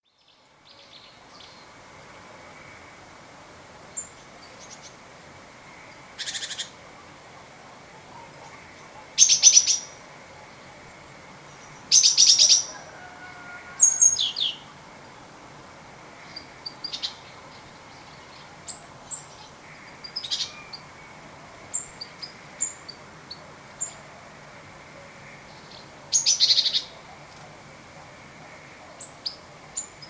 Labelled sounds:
Great Tit (Parus major)
- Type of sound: call
- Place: Sant'Egidio alla Vibrata, TE, Italy
- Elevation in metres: 240
- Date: 2016-09-15 07:30